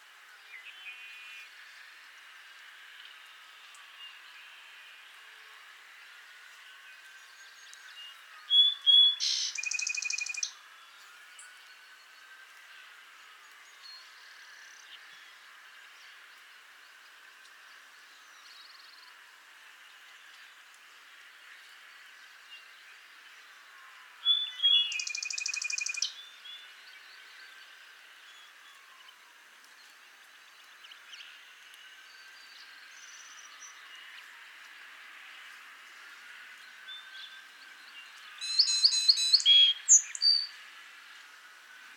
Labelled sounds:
Song Sparrow (Melospiza melodia)
- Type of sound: song